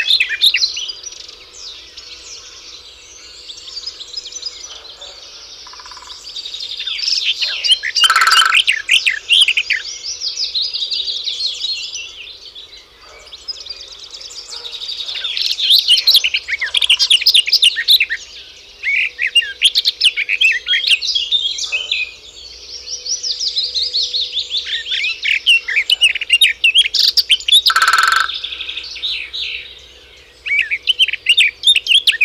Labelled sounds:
Garden Warbler (Sylvia borin)
- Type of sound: song